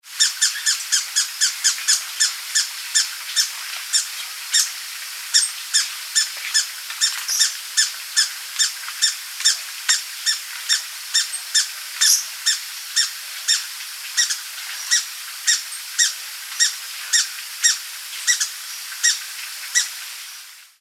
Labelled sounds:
Brazilian Ruby (Clytolaema rubricauda)
- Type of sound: song
- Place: PN Itatiaia-Hotel Simon, Rio de Janeiro, Brazil
- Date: 2004-02-25